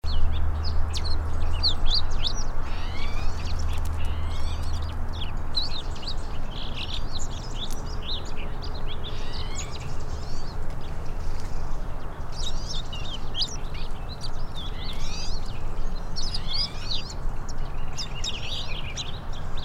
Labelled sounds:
Sooty Fox Sparrow (Passerella unalaschcensis)
- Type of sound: song
- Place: Swan Lake, Victoria, Vancouver Island, BC, Canada
- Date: 2013-03-17 08:47